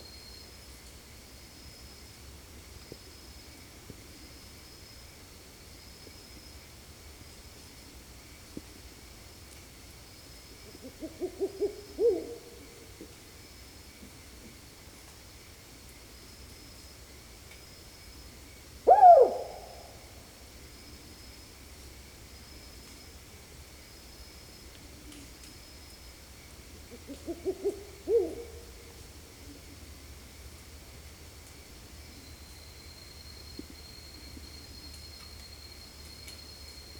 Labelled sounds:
Black-banded Owl (Strix huhula)